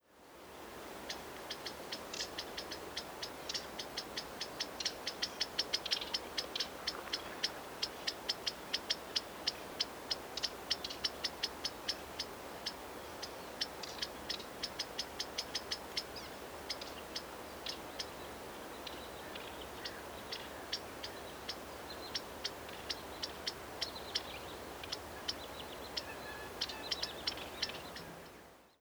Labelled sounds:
Savi's Warbler (Locustella luscinioides)
- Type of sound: call
- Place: Aardlapalu, Kastre Rural Municipality, Tartu maakond, Estonia
- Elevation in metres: 30
- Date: 2022-08-08 06:30
- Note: plit-calls. hpf